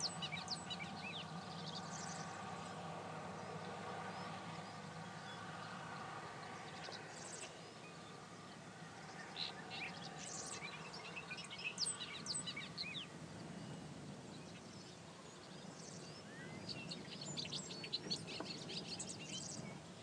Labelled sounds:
Bobolink (Dolichonyx oryzivorus)
- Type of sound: song